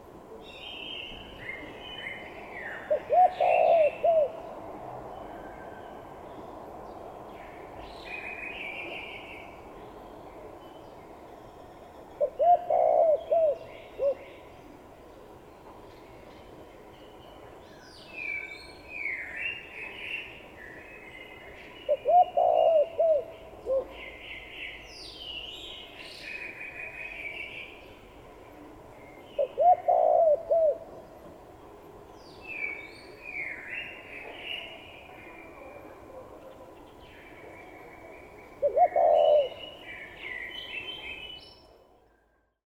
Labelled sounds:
Spotted Dove (Spilopelia chinensis)
- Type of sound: song